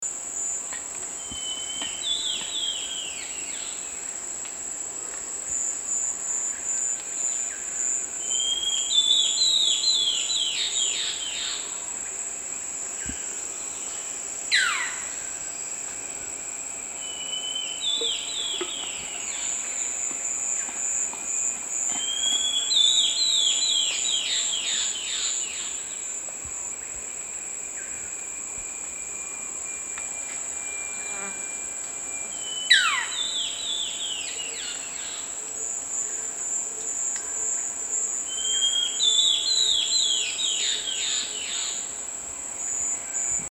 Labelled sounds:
Chestnut-crested Antbird (Rhegmatorhina cristata)
- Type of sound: song
- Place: São Gabriel da Cachoeira, State of Amazonas, Brazil
- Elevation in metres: 90
- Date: 2019-11-05 07:00